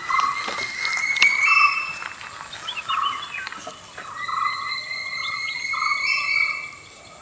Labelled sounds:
Changeable Hawk-Eagle (Nisaetus cirrhatus)
- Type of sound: call
- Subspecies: cirrhatus
- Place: Nilambur, Malappuram, Kerala, India
- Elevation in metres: 30
- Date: 2017-01-02 17:30